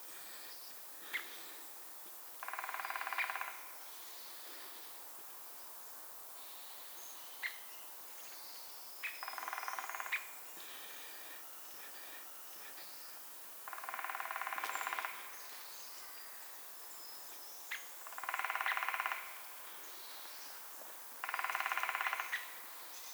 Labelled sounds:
Lesser Spotted Woodpecker (Dryobates minor)
- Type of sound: drumming
- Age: adult
- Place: NSG Seeholz (near Dießen am Ammersee), Landsberg/L., Oberbayern, Bayern, Germany
- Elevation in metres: 550
- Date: 2023-02-12 09:34
- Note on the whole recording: drums on this warm and sunny morning for a long while. Call in 00:59?